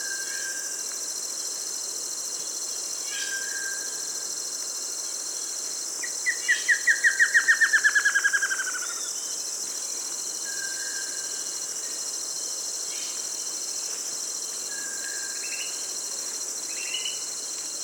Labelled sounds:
Scarlet-rumped Trogon (Harpactes duvaucelii)
- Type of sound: song